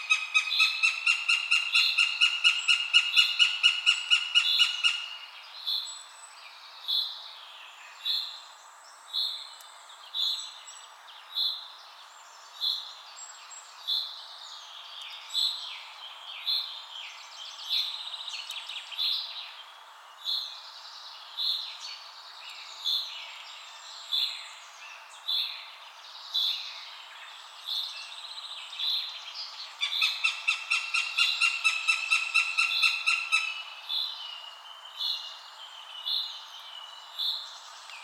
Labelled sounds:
Northern Goshawk (Accipiter gentilis)
- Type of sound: call